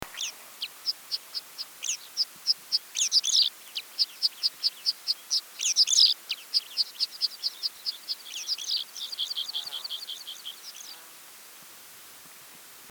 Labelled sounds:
Blyth's Pipit (Anthus godlewskii)
- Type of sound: song
- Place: Barig, rocky slopes, Nariinteel, Övörkhangai, Mongolia
- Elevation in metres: 2700
- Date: 2017-05-31 10:30